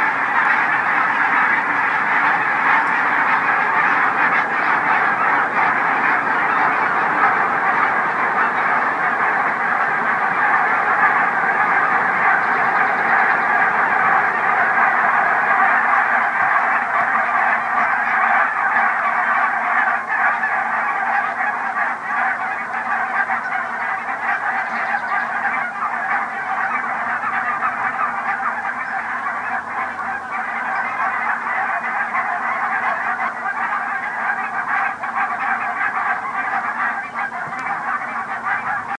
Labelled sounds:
Barnacle Goose (Branta leucopsis)
- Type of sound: flight call